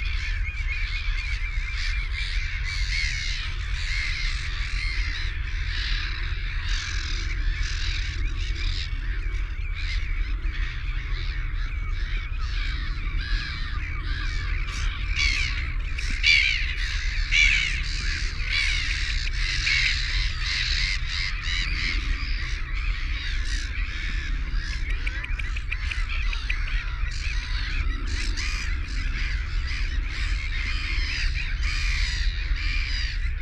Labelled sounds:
Black-headed Gull (Chroicocephalus ridibundus)